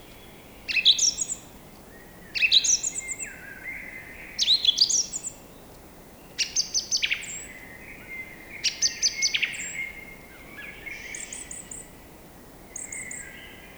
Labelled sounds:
Song Thrush (Turdus philomelos)
- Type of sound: song